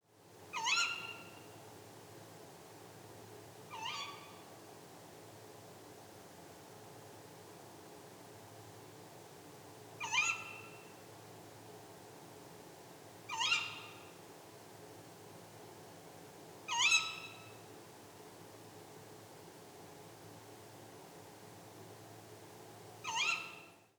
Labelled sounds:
Tawny Owl (Strix aluco)
- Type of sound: call
- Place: Cordes-sur-Ciel, Tarn, Occitanie, France
- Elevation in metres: 280
- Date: 2021-10-17 05:25
- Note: High-pass filtered (750Hz, 6dB). hd-p2 + clippy em272 + 30cm eo parabola